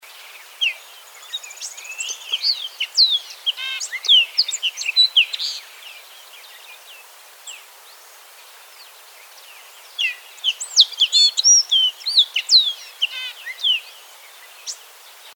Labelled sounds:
Brown-backed Mockingbird (Mimus dorsalis)
- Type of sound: song
- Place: Yavi, Jujuy, Argentina
- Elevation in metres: 3460
- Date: 2006-12-08 06:56
- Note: Same recording as XC13003, but edited to highlight the mockingbird rather than the yellow-finch